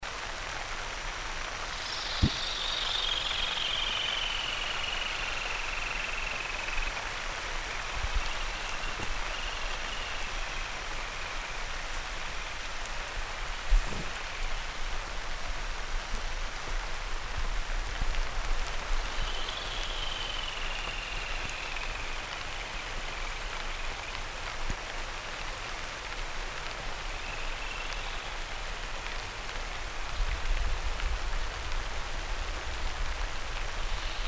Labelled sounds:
Rufous-sided Crake (Laterallus melanophaius)
- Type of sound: song
- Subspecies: oenops
- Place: Nuevo Mundo, Resguardo Indígena Jardín de la Sierra, Orito, Putumayo, Colombia
- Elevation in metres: 900
- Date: 2016-05-22 17:30
- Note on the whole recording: Couple in dense grass Raining